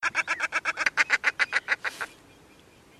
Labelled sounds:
Common Shelduck (Tadorna tadorna)
- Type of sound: flight call
- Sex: female, male
- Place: Réthoville, Manche, Normandie, France
- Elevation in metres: 0
- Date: 2019-03-25 18:00